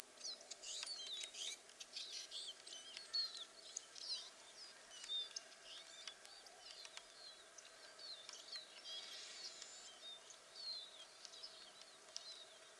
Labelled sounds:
Eurasian Siskin (Spinus spinus)
- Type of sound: flight call
- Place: Kudowa-Zdrój, Powiat kłodzki, Dolnośląskie, Poland
- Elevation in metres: 360
- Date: 2020-10-23 08:05
- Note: flock, automatic record SM4